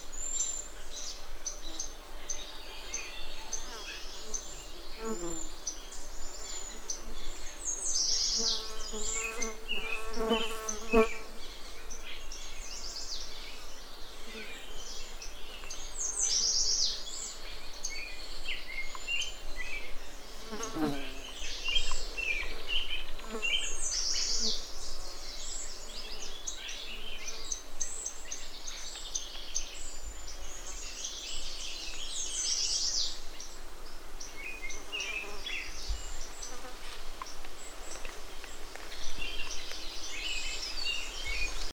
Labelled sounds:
Least Flycatcher (Empidonax minimus)
- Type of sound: call